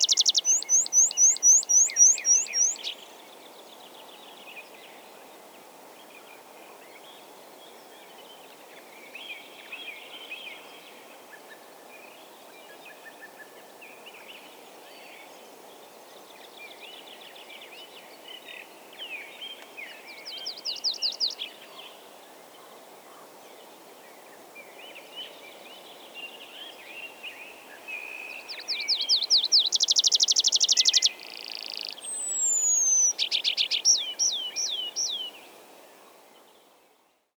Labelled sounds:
Tree Pipit (Anthus trivialis)
- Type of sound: song